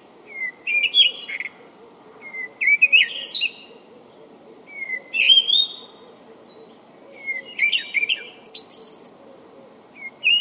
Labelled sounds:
Cape Robin-Chat (Cossypha caffra)
- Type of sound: song